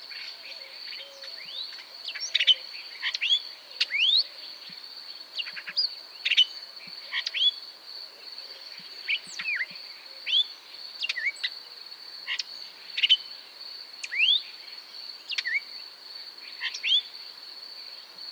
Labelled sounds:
Hooded Oriole (Icterus cucullatus)
- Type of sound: dawn song